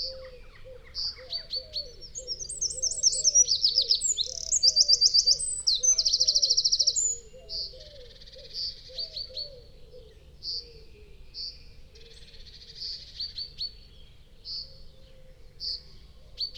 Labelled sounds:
Eurasian Wren (Troglodytes troglodytes)
- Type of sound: song